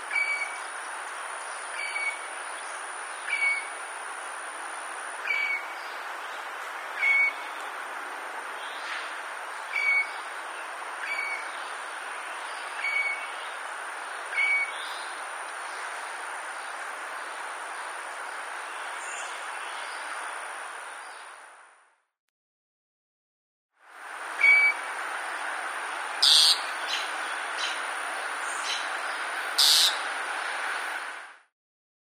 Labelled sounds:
Loggerhead Shrike (Lanius ludovicianus)